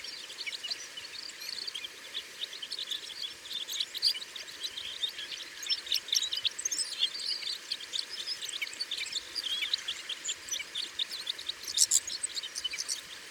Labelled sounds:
Red Crossbill (Loxia curvirostra)
- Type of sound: song